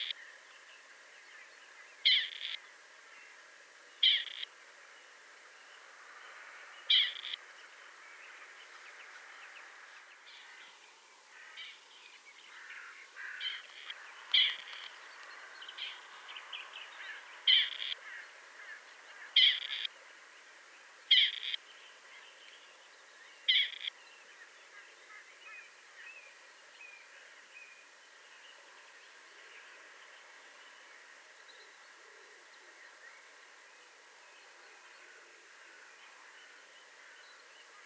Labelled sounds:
Grey Partridge (Perdix perdix)